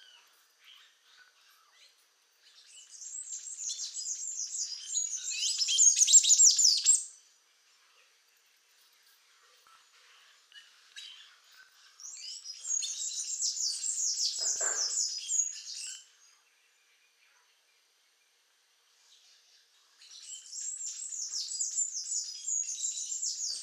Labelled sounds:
Palm Tanager (Thraupis palmarum)